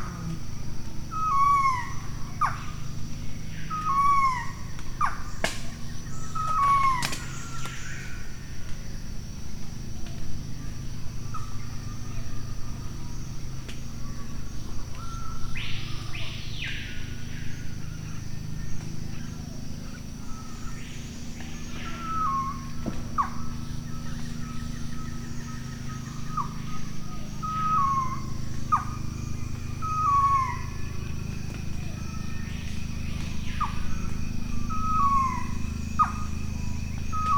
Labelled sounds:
Pavonine Quetzal (Pharomachrus pavoninus)
- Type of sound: song